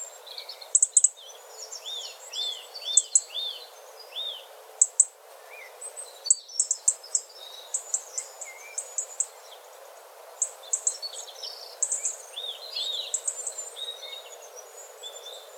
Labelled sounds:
European Robin (Erithacus rubecula)